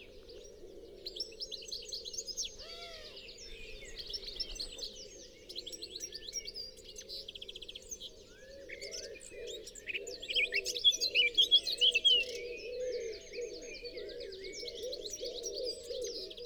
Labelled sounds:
Eurasian Blackcap (Sylvia atricapilla)
- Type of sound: song